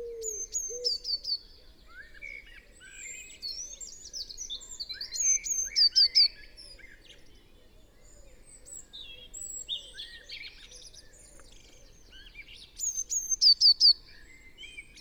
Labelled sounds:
Eurasian Blue Tit (Cyanistes caeruleus)
- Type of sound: call